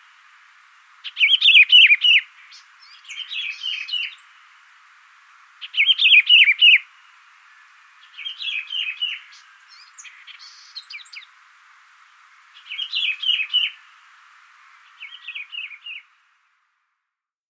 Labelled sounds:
Rufous-browed Peppershrike (Cyclarhis gujanensis)
- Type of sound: song